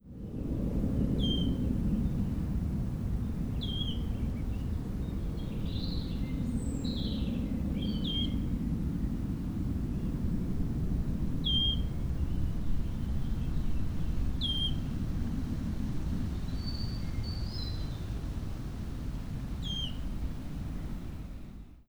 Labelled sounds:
Wood Warbler (Phylloscopus sibilatrix)
- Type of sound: call
- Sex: female
- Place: Castricum, Heemskerk, Noord-Holland, Netherlands
- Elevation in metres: 10
- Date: 2018-06-28 10:00
- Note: Female near nest with three almost full-grown young